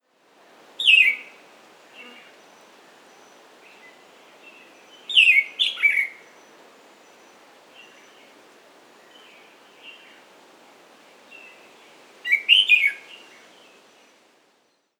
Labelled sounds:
Red-whiskered Bulbul (Pycnonotus jocosus)
- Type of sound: song
- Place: Forêt de Mare Longue, Saint-Philippe, Reunion Island, France
- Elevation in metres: 30
- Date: 2017-09-27 08:35